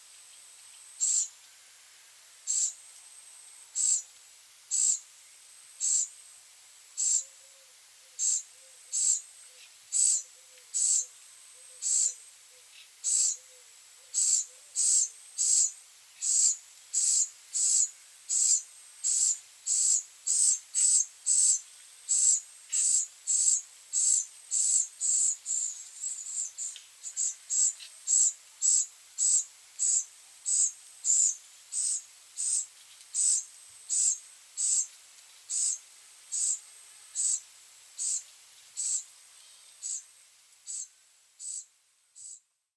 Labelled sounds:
Common Cuckoo (Cuculus canorus)
- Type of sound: begging call